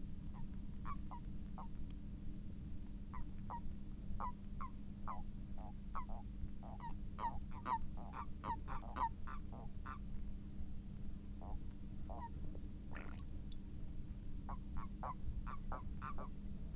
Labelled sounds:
Common Toad (Bufo bufo)
- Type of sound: advertisement call